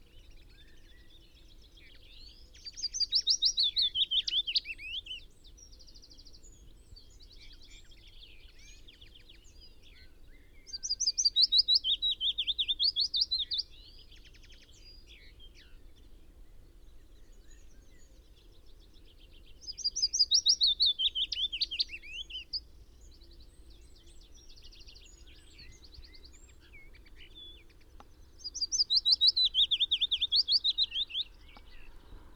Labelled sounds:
Willow Warbler (Phylloscopus trochilus)
- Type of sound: song
- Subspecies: trochilus
- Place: Ryedale Disrict, (near Helperthorpe), North Yorkshire, England, United Kingdom
- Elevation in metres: 80
- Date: 2020-06-24 08:15